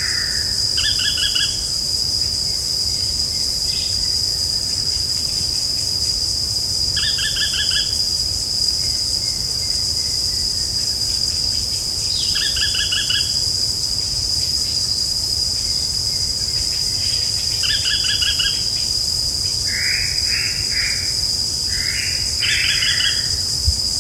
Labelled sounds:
White-eyed Foliage-gleaner (Automolus leucophthalmus)
- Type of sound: song